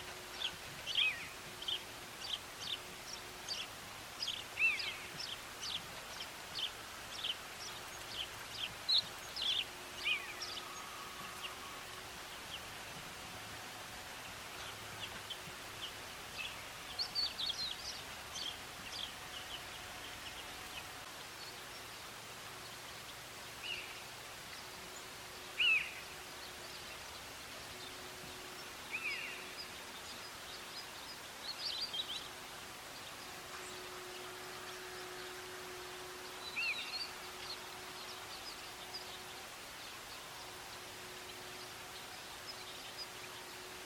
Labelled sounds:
Common Buzzard (Buteo buteo)
- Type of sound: flight call